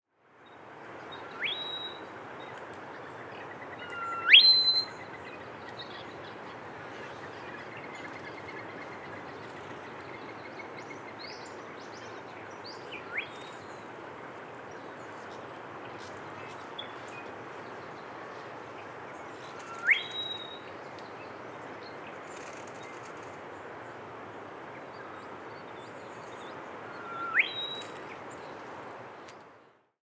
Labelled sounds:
Olive Whistler (Pachycephala olivacea)
- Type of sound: song
- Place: Ansons Bay, Break O'Day Council, Tasmania, Australia
- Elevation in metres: 10
- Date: 2020-11-22 09:30